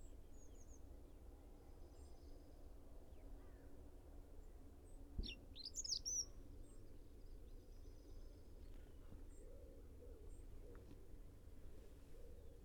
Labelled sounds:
Dunnock (Prunella modularis)
- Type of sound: song